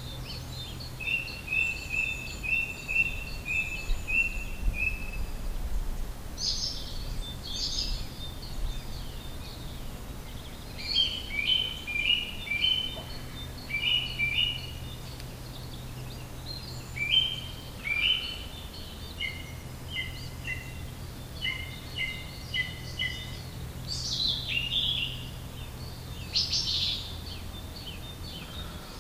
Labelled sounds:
Song Thrush (Turdus philomelos)
- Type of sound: song